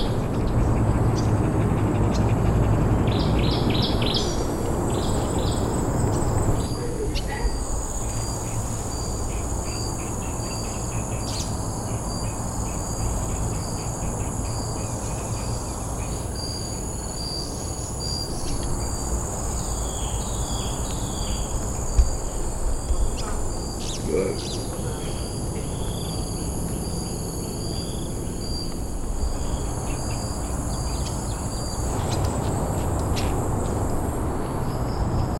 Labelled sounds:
Pacific Swallow (Hirundo tahitica)
- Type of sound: flight call